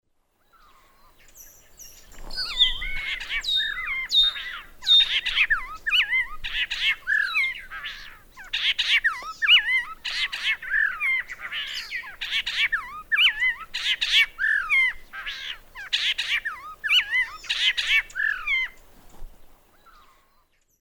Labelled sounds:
White-edged Oriole (Icterus graceannae)
- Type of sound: duet
- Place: Guayas: "Ecuasal", near Salinas, Santa Elena Peninsula, Ecuador
- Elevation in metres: 10